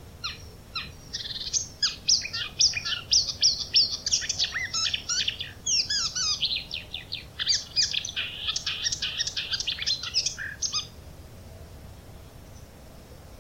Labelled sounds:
Marsh Warbler (Acrocephalus palustris)
- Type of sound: song